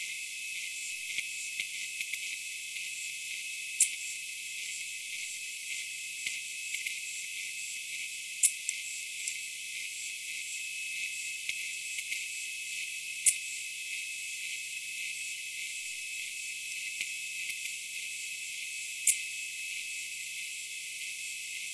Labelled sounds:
Eupholidoptera krueperi
- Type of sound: calling song